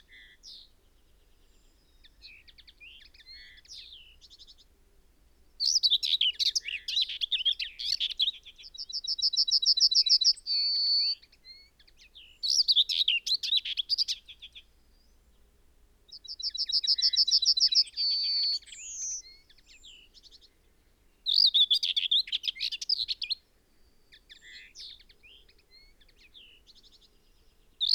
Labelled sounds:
Common Whitethroat (Curruca communis)
- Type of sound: song